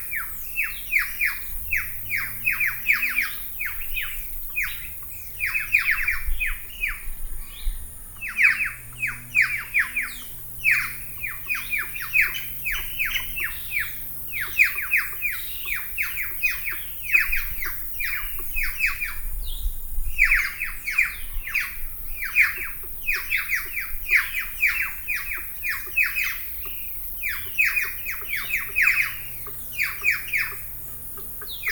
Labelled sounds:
Black-chested Jay (Cyanocorax affinis)
- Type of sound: song